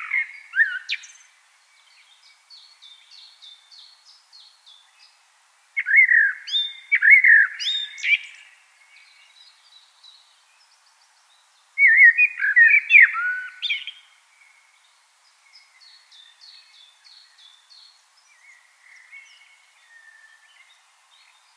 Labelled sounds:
Common Blackbird (Turdus merula)
- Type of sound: song